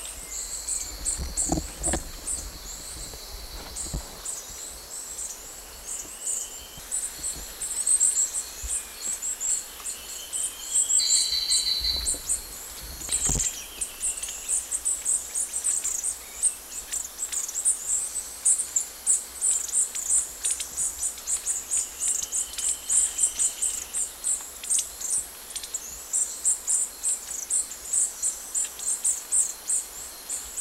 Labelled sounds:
Spectacled Tetraka (Xanthomixis zosterops)
- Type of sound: call